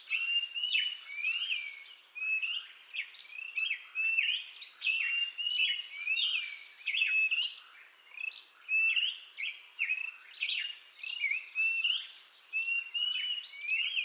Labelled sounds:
Greater Pewee (Contopus pertinax)
- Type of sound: dawn song